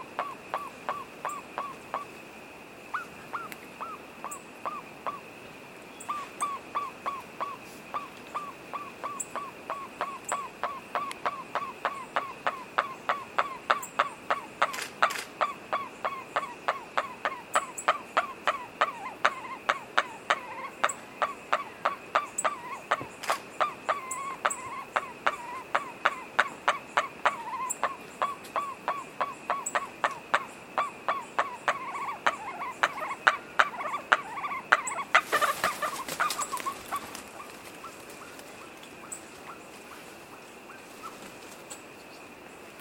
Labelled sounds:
Andean Guan (Penelope montagnii)
- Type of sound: call